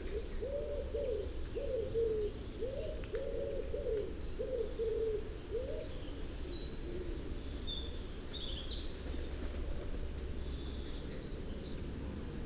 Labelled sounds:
Spotted Flycatcher (Muscicapa striata)
- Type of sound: call